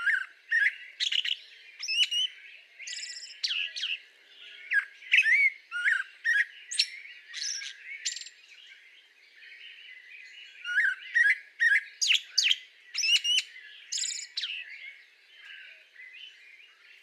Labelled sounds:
Rufous-backed Thrush (Turdus rufopalliatus)